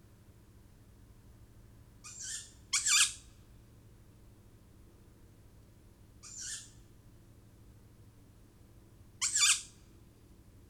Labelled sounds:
Tawny Owl (Strix aluco)
- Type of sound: begging call